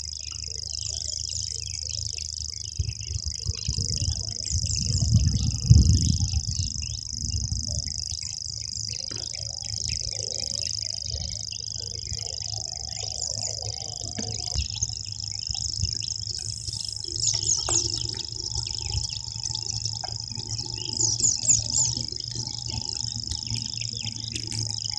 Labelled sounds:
Common Grasshopper Warbler (Locustella naevia)
- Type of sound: song